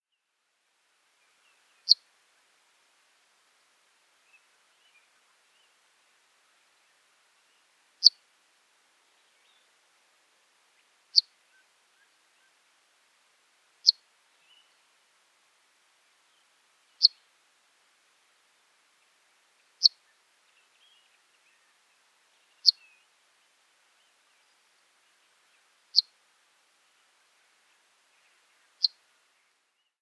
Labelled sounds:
Yellowhammer (Emberiza citrinella)
- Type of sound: call
- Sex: male
- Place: Kukevere, Järva Parish, Järva maakond, Estonia
- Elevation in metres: 90
- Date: 2021-04-11 18:30